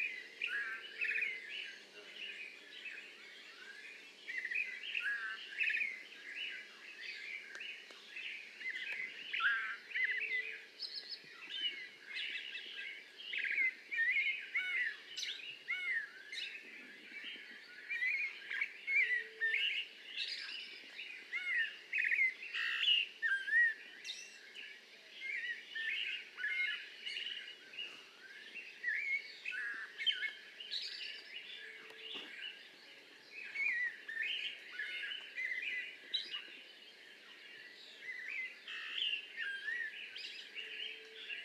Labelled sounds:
Rufous-backed Thrush (Turdus rufopalliatus)
- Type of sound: song